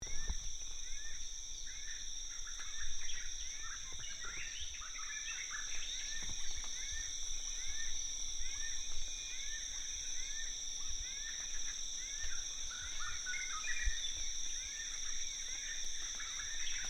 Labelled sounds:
Yellow-browed Camaroptera (Camaroptera superciliaris)
- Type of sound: call
- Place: Chimpanzee Camp, Korup National Park, Cameroon
- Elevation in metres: 160
- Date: 2015-03-09 08:00
- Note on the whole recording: "Koa-Koa" call from tree-fall gap along riparian area in primary rainforest. Other foreground species is Eurillas virens (Little Greenbul)